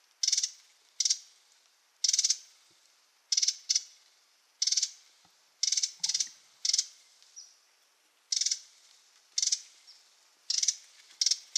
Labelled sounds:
Sinaloa Wren (Thryophilus sinaloa)
- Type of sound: call